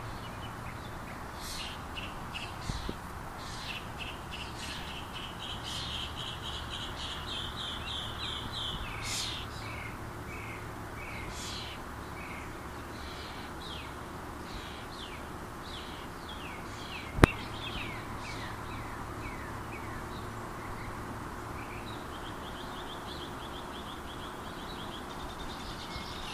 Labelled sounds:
Northern Mockingbird (Mimus polyglottos)
- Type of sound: song